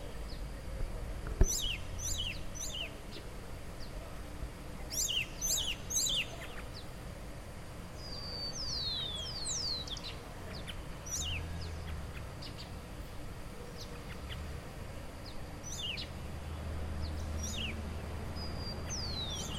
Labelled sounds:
Great Thrush (Turdus fuscater)